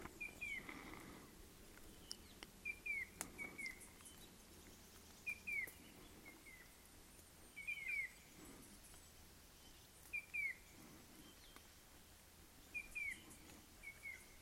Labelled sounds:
Bolivian Antpitta (Grallaria cochabambae)
- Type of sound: song
- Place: Cotapata, KM50 La Paz-Coroica road, dpto. La Paz, Bolivia
- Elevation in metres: 3158
- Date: 2011-06-09 18:03
- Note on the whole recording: Natural song. Distance to mic. 8m, different individual from other recordings on same date, not seen